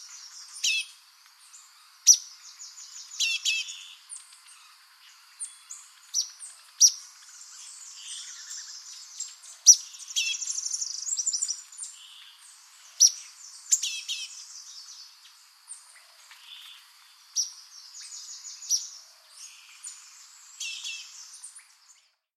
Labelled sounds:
Orange-bellied Euphonia (Euphonia xanthogaster)
- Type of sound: call
- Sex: female
- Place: Mindo, Pichincha, Ecuador
- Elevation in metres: 1200
- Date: 2015-02-02 09:30